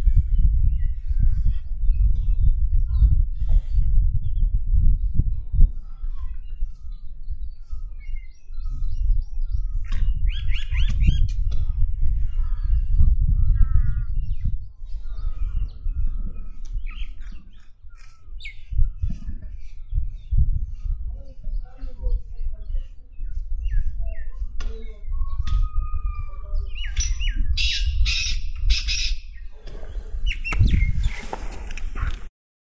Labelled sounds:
Black Francolin (Francolinus francolinus)
- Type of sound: call